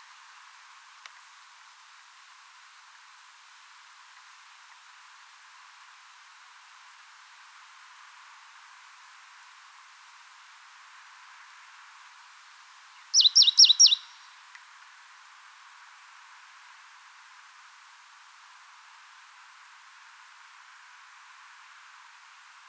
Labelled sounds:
Dusky Warbler (Phylloscopus fuscatus)
- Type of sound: song